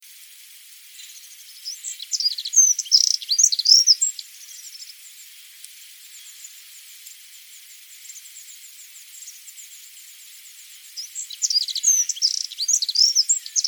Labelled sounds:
Dunnock (Prunella modularis)
- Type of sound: song
- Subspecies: mabbotti
- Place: Ria del Eo, Figueras, Asturias, Spain
- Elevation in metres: 11
- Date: 2009-04-12 14:00